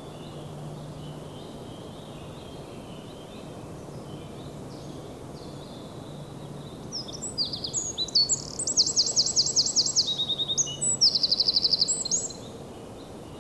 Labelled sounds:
Eurasian Wren (Troglodytes troglodytes)
- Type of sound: song